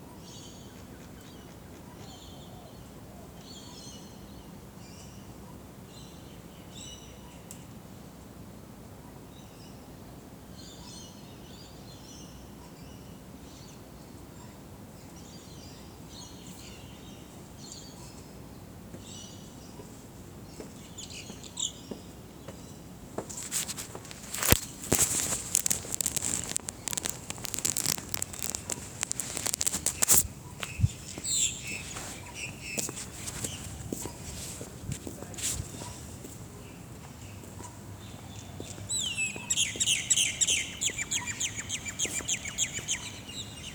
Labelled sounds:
Common Myna (Acridotheres tristis)
- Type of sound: song